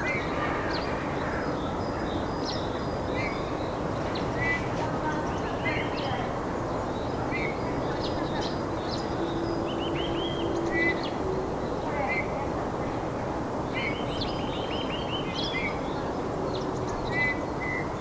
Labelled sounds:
Eurasian Bullfinch (Pyrrhula pyrrhula)
- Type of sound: song